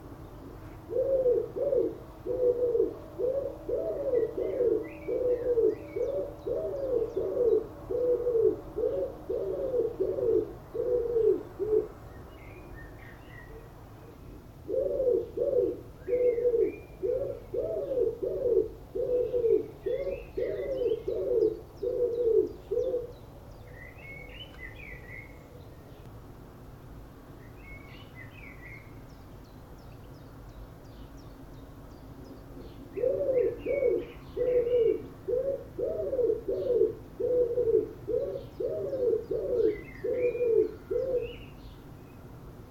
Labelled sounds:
Common Wood Pigeon (Columba palumbus)
- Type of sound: song
- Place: Region Hannover (near Uetze), Niedersachsen, Germany
- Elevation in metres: 60
- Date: 2021-04-26 07:30